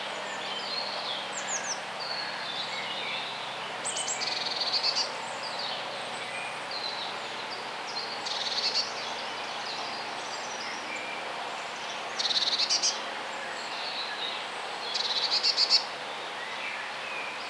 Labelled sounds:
Eurasian Blue Tit (Cyanistes caeruleus)
- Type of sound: call
- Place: Gemeinde Schlins (near Schlins), Feldkirch, Vorarlberg, Austria
- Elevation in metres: 550
- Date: 2021-02-25 10:50